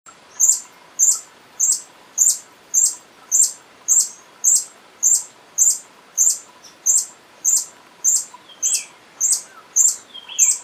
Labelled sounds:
Planalto Hermit (Phaethornis pretrei)
- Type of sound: song
- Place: Santa Rita do Novo Destino, Goiás, Chácara Jayrson, Brazil
- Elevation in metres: 500
- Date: 2017-11-24 16:48